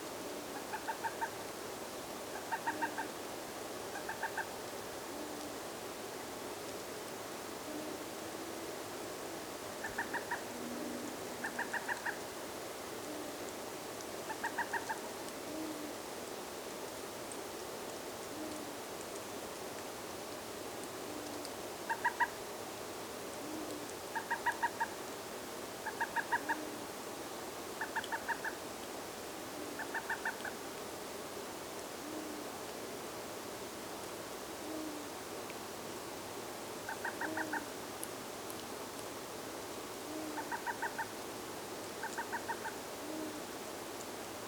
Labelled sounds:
Common Moorhen (Gallinula chloropus)
- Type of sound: nocturnal flight call